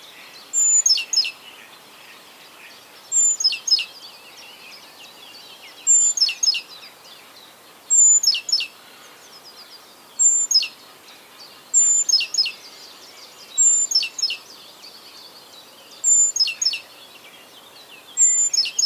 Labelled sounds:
Great Tit (Parus major)
- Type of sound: subsong